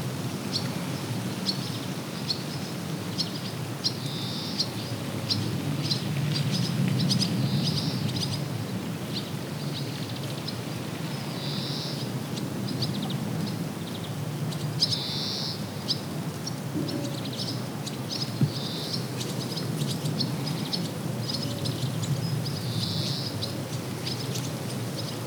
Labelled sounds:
Barn Swallow (Hirundo rustica)
- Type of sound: flight call